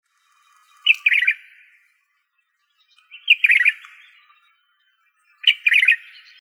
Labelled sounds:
Brown-breasted Bulbul (Pycnonotus xanthorrhous)
- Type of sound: song
- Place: Kuankuoshui, Zunyi, Guizhou, China
- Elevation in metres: 1200
- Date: 2019-07-13 18:36